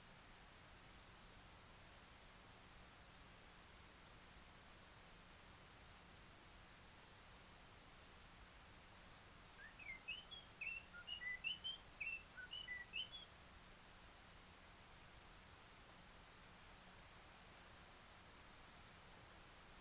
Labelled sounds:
Munchique Wood Wren (Henicorhina negreti)
- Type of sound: song